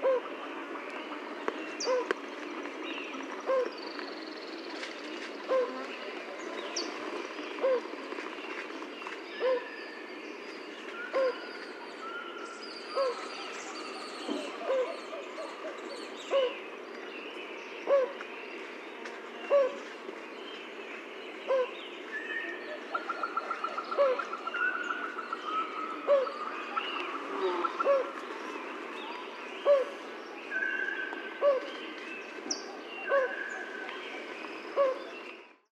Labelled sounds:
White-throated Tapaculo (Scelorchilus albicollis)